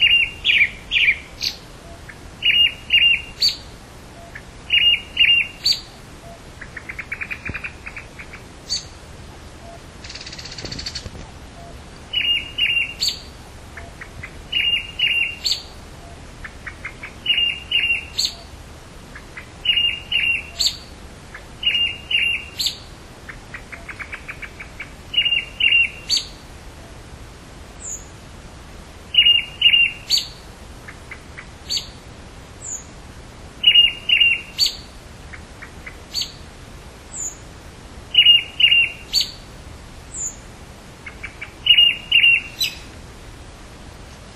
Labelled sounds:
Brown-headed Thrush (Turdus chrysolaus)
- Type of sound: song